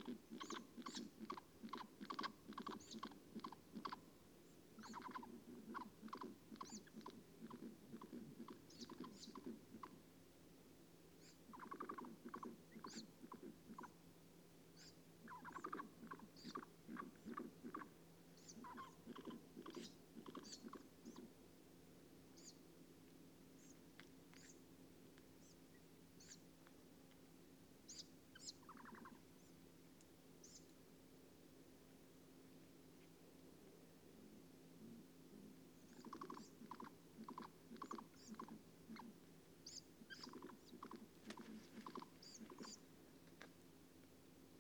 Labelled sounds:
Great Grey Owl (Strix nebulosa)